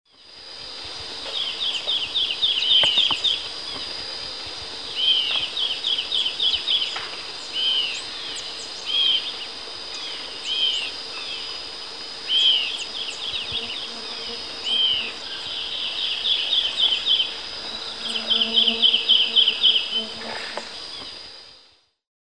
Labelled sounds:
Lemon-chested Greenlet (Hylophilus thoracicus)
- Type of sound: song, song (and call?)
- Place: Napo: 'Gareno (Guaponi) Lodge', Ecuador
- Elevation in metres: 480